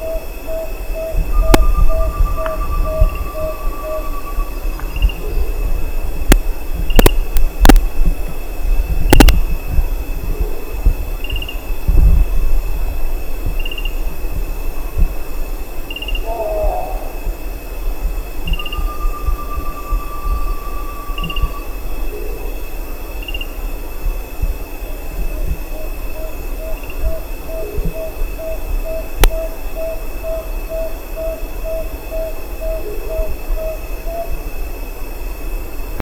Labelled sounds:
Great Potoo (Nyctibius grandis)
- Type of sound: song